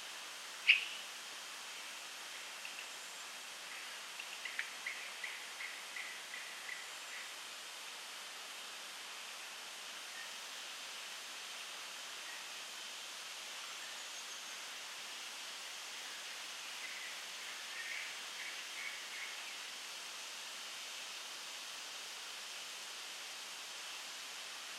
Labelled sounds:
Grey-capped Cicadabird (Edolisoma remotum)